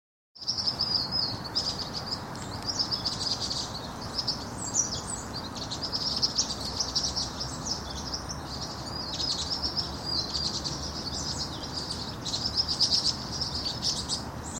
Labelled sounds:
Vinous-throated Parrotbill (Sinosuthora webbiana)
- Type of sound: call
- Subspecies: fulvicauda
- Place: Namsan Park, Seoul, South Korea
- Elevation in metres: 140
- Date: 2015-10-11 09:30